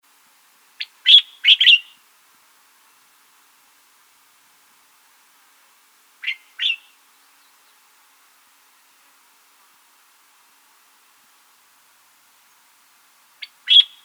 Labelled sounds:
Cape Bulbul (Pycnonotus capensis)
- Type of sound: song
- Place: Kagga Kamma PNR, Western Cape, South Africa
- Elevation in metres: 1100
- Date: 2017-09-28 08:00
- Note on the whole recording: A long sequence of a bird singing from the crown of a small tree in mountain terrain. Other nearby sometimes burst into rounds of raucous chattering. Some soft conversational calls towards the end of the clip